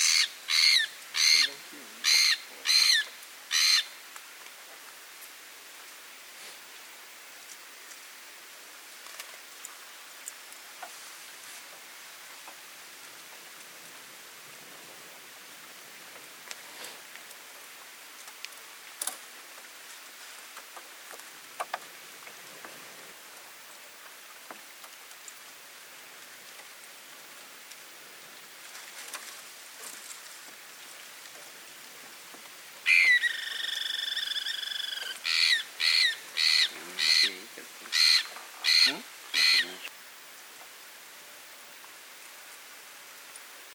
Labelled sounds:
Swainson's Flycatcher (Myiarchus swainsoni)
- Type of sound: call